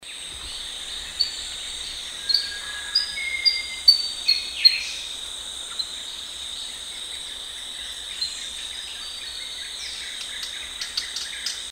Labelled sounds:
Olive Sunbird (Cyanomitra olivacea)
- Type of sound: call
- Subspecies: cephaelis
- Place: Korup National Park, Cameroon
- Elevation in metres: 300
- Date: 2012-03-30
- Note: start of song and calls at the end